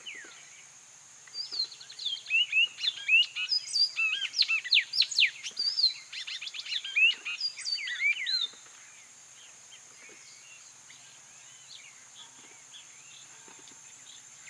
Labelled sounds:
Large-billed Seed Finch (Sporophila crassirostris)
- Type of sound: song